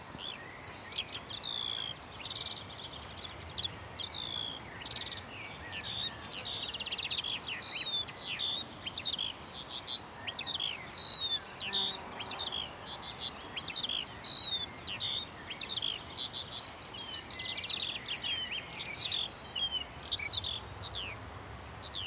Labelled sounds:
Eurasian Skylark (Alauda arvensis)
- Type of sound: song